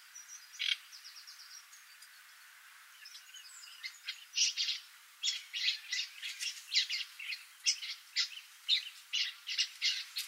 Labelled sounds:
Eurasian Reed Warbler (Acrocephalus scirpaceus)
- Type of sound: Subsong